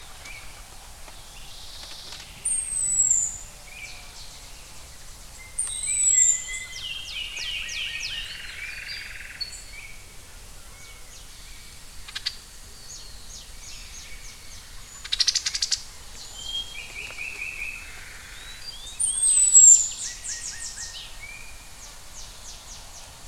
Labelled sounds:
Bronzed Cowbird (Molothrus aeneus)
- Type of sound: call, song
- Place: Canyon del Sumidero, Chiapas, Mexico
- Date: 2003-04-15 09:45
- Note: ID certainty 100%. (Archiv. tape 167 side B track 10 seq. A)